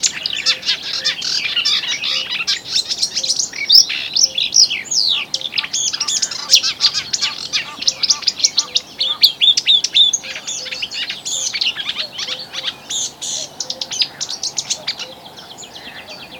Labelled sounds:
Marsh Warbler (Acrocephalus palustris)
- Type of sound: song
- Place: Kalmthout, Antwerpen, Vlaanderen, Belgium
- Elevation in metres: 20
- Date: 2020-05-20 00:00